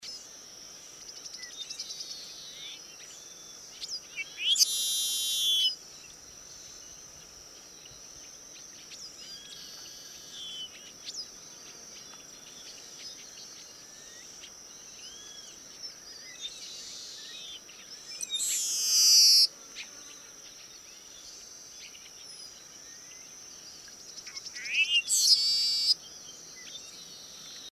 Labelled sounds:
Yellow-hooded Blackbird (Chrysomus icterocephalus)
- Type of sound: song
- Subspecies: icterocephalus
- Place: Mana, Saint Laurent Du Maroni, French Guiana
- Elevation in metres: 0
- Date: 2015-02-07 07:46